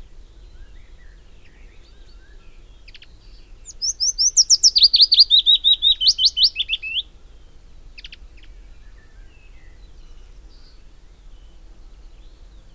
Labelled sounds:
Willow Warbler (Phylloscopus trochilus)
- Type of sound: song